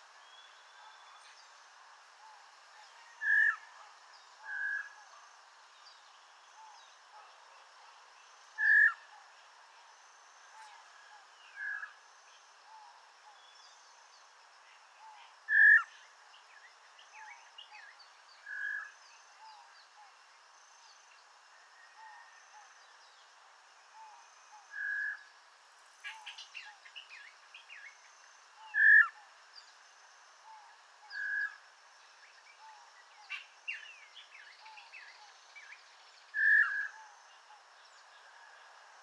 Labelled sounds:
Lesser Ground Cuckoo (Morococcyx erythropygus)